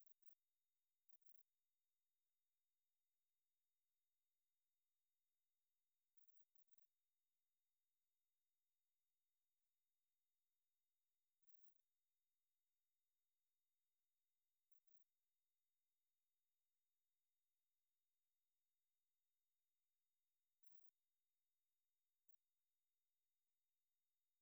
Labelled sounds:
Mercantour Alpine Bush-cricket (Anonconotus mercantouri)
- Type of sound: searching song